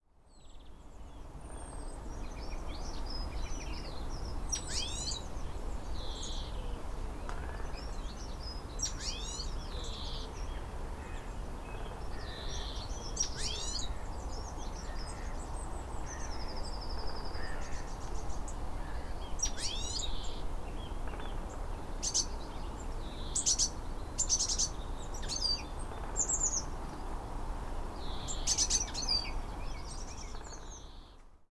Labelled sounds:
European Goldfinch (Carduelis carduelis)
- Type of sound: call
- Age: adult
- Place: Helen's Bay, Ards and North Down, Northern Ireland, United Kingdom
- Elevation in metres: 60
- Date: 2023-03-19 06:30
- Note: This recording is from a lone GOLDFINCH that was the only individual perched near a feeder. Determining the sex of the bird was not possible. The bird seemed aware that it was by itself and may have been calling to find others. Most of the notes are up-slurred but the final two (before it flew) are down-slurred. Up-slurred calls are at 0:04, 0:08, 0:13 and 0:19; down-slurred calls (that are overlapped by Blue Tit and are not that easy to distinguish) are at 0:25 and 0:28. GREENFINCH wheezes are at 0:05, 0:09, 0:12, 0:19 and 0:22. A faint GREENFINCH call - the typical series of 'chup' - is at the beginning (within the first second). DUNNOCK singing bursts are heard in several places, such as 0:03. GREAT SPOTTED WOODPECKER drumming is audible in the distance (at least 300m away) at 0:07, 0:11, 0:16. 0:21 and 0:25. BLUE TIT's trill is at 0:16 and then a variety of calls are at 0:22, 0:23, 0:24 and 0:28